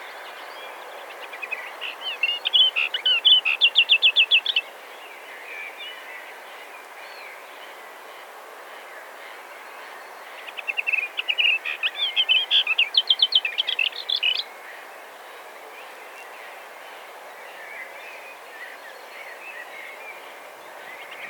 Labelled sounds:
Booted Warbler (Iduna caligata)
- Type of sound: song